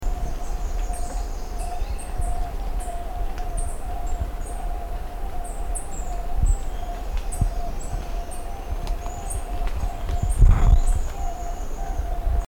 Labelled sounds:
Toucan Barbet (Semnornis ramphastinus)
- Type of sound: duet
- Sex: female, male
- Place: Bellavista, Tandayapa, Ecuador
- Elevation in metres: 2200
- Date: 2005-03-08 15:00